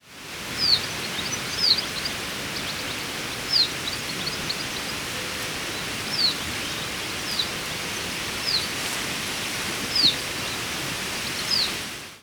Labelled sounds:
Iberian Chiffchaff (Phylloscopus ibericus)
- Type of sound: call
- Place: Entroncamento da Ribeira da Assêca e Pego do Inferno, Tavira, Faro, Portugal
- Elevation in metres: 10
- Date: 2020-05-26 09:56